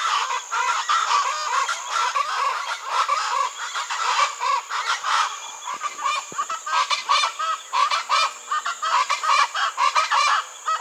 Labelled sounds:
Chestnut-winged Chachalaca (Ortalis garrula)
- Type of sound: song